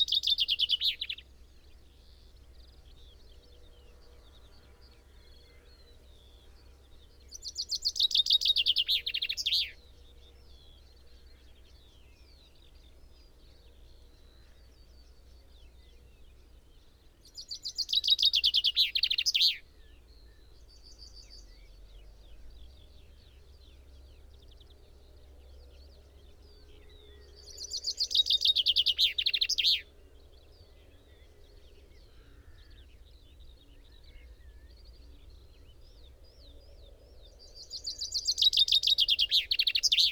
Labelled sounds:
Common Chaffinch (Fringilla coelebs)
- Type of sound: song